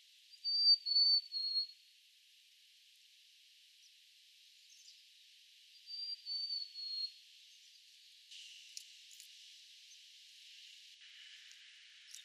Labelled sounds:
Mountain Chickadee (Poecile gambeli)